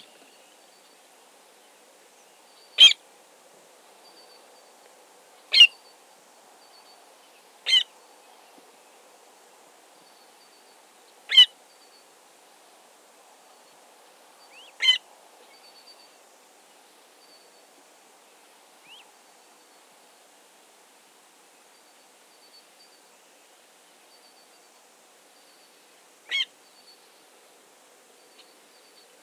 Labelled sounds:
Virginia Rail (Rallus limicola)
- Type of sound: call